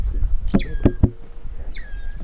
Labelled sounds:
Black-and-white Tanager (Conothraupis speculigera)
- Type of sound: song
- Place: Via Achima/Los Corrales, near Reserva Jorupe (upper part), Macara, Loja, Ecuador
- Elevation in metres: 1000
- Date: 2020-02-07 17:20